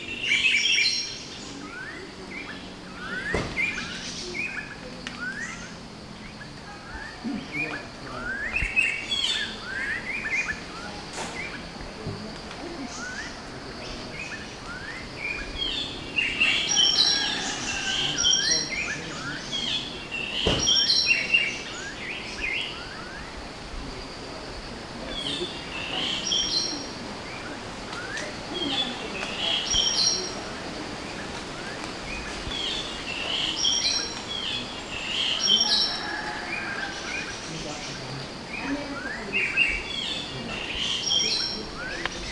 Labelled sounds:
Balicassiao (Dicrurus balicassius)
- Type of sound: song